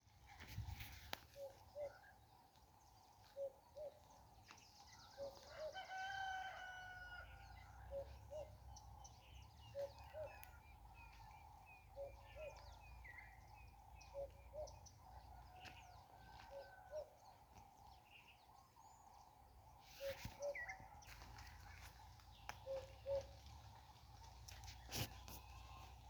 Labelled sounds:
African Cuckoo (Cuculus gularis)
- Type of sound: call
- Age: adult
- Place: kikatiti, Meru, Arusha Region, Tanzania
- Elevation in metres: 1100
- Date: 2021-02-11 10:00
- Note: bird was call on ficus sycomorus